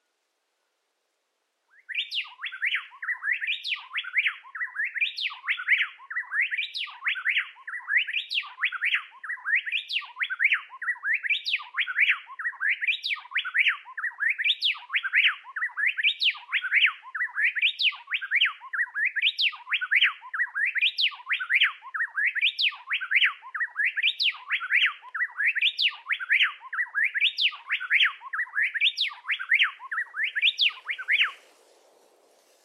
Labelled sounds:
Plain-tailed Wren (Pheugopedius euophrys)
- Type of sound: duet
- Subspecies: euophrys
- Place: Calacali (near Quito), Distrito Metropolitano de Quito, Pichincha, Ecuador
- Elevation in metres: 2800
- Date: 2016-01-26 09:00